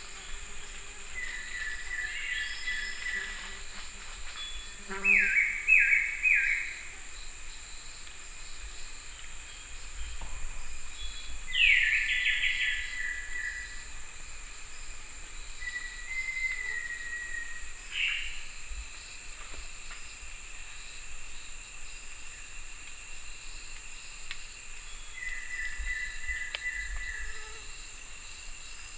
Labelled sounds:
Lawrence's Thrush (Turdus lawrencii)